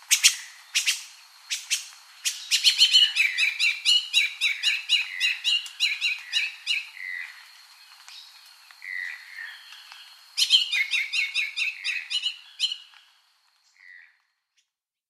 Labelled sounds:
Red-crowned Ant Tanager (Habia rubica)
- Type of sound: song